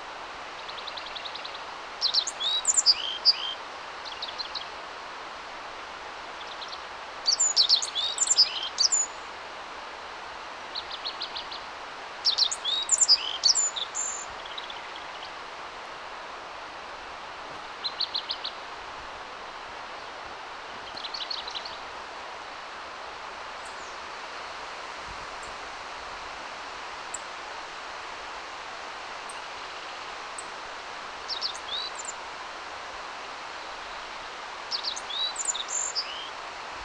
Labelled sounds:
Black-faced Bunting (Emberiza spodocephala)
- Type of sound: song